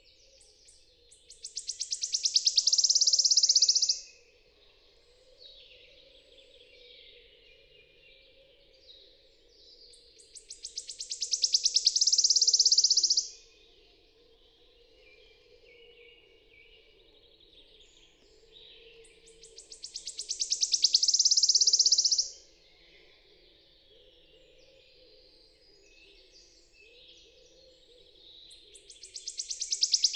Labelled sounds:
Wood Warbler (Phylloscopus sibilatrix)
- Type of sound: song
- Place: Kornamossens NR, Sweden
- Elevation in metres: 50
- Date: 2023-05-27 04:19
- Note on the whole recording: SNR 58dB(ISO/ITU). Obs på Artportalen